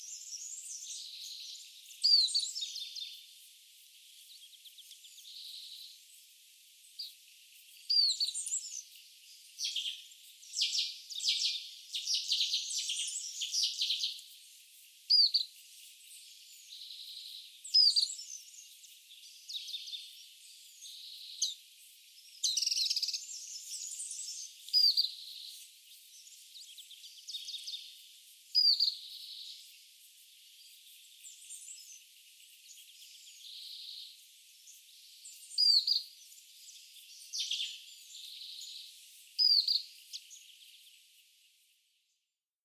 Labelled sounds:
Tumbes Pewee (Contopus punensis)
- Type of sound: song
- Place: Vilcabamba, Loja, Ecuador
- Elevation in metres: 1600
- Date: 2014-12-13 08:30